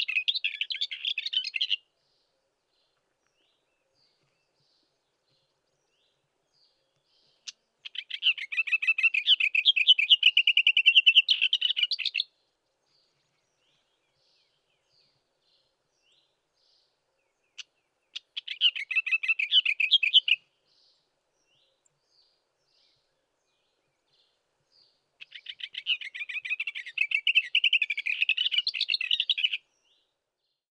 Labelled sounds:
Booted Warbler (Iduna caligata)
- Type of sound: song